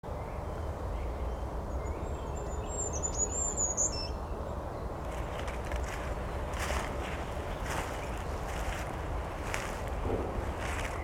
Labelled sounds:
Goldcrest (Regulus regulus)
- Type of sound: song
- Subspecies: regulus
- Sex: male
- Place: Cheboksary, gorod Cheboksary, Chuvashia, Russian Federation
- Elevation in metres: 180
- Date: 2020-04-20 16:30